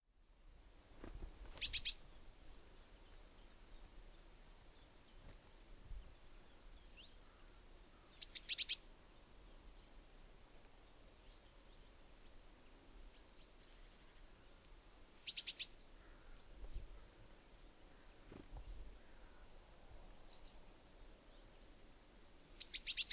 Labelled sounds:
Eurasian Blue Tit (Cyanistes caeruleus)
- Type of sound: call
- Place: Käina Parish, Hiiu maakond, Estonia
- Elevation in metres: 0
- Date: 2017-09-19 07:00